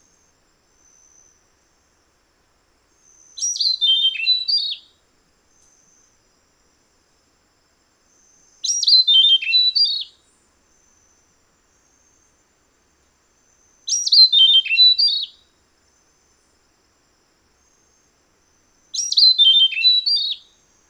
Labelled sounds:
Black-headed Nightingale-Thrush (Catharus mexicanus)
- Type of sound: song